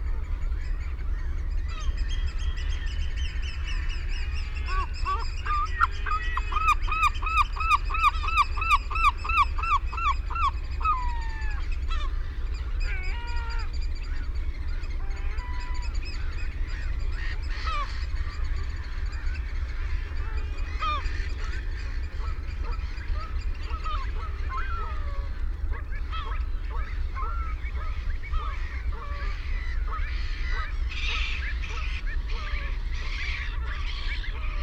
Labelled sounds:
Black-headed Gull (Chroicocephalus ridibundus)